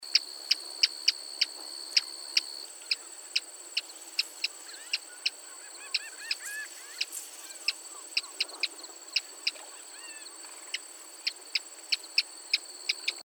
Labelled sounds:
Seaside Sparrow (Ammospiza maritima)
- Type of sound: alarm call
- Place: Brigantine, NJ, United States
- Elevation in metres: 2
- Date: 2010-08-19